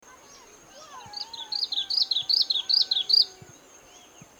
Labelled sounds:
Red-faced Crombec (Sylvietta whytii)
- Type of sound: call
- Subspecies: jacksoni
- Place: Gwassi Foothills West, Homa Bay County, Kenya
- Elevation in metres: 1400
- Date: 2020-03-05 09:00